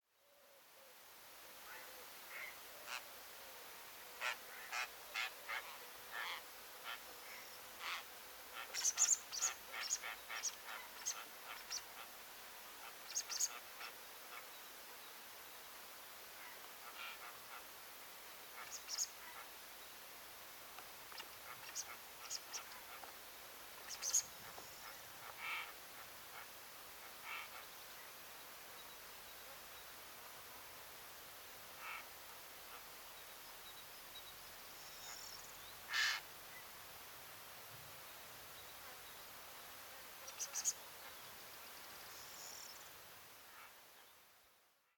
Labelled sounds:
Eurasian Hoopoe (Upupa epops)
- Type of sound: call, flight call
- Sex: female, male
- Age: adult
- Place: Alto Guadalquivir (near Villafranca de Córdoba), Córdoba, Andalucía, Spain
- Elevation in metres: 170
- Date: 2018-04-17
- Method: in the hand
- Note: Pareja cortejándose sobre una cerca. Hábitat de pastizal ganadero con acebuches, encinas y pinos dispersos